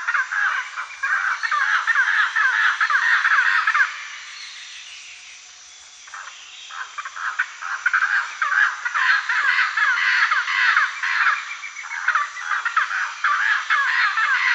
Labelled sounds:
Red-throated Caracara (Ibycter americanus)
- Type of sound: call